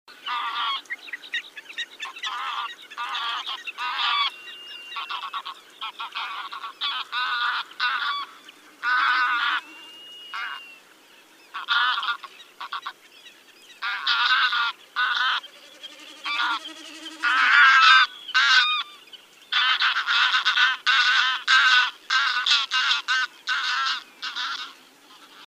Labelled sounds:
Greylag Goose (Anser anser)
- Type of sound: call
- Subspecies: anser
- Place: Vik í Myrdal, Iceland
- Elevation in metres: 0
- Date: 2010-06-08 7:00
- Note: flight calls of pair